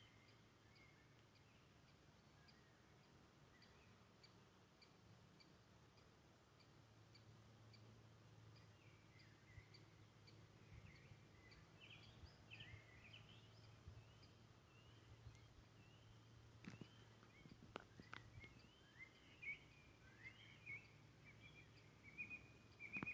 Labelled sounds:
Great Spotted Woodpecker (Dendrocopos major)
- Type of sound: song